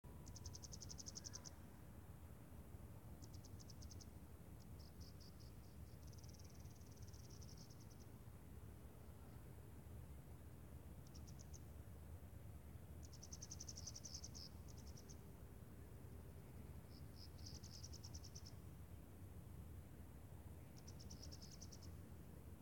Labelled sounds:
Karoo Prinia (Prinia maculosa)